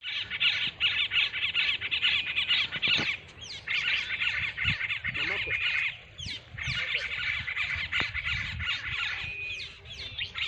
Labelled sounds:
Black-lored Babbler (Turdoides sharpei)
- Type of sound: call
- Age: adult
- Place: Bandas area, Naivasha, Kenya
- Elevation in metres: 1900
- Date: 2021-08-13 08:26
- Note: a bird bothered by our presence in lantana camara bushes